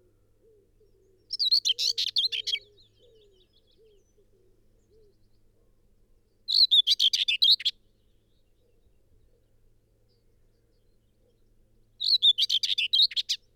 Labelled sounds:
Common Whitethroat (Curruca communis)
- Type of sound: song